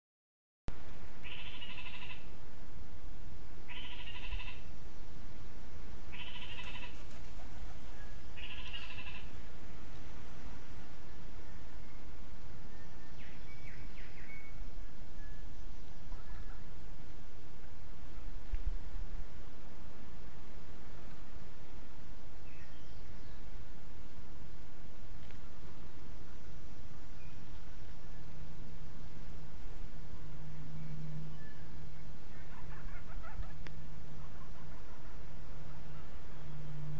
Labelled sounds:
Red-crowned Parakeet (Cyanoramphus novaezelandiae)
- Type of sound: call, song
- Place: Waikanae, Kapiti Coast District, Wellington, New Zealand
- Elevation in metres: 110
- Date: 2015-12-05 11:30